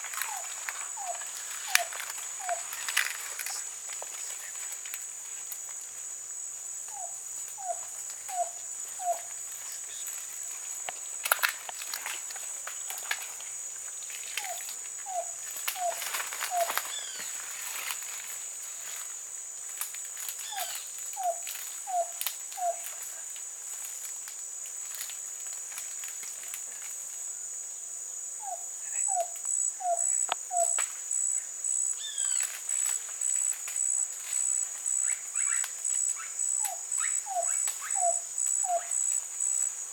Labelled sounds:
White-lored Antpitta (Hylopezus fulviventris)
- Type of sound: song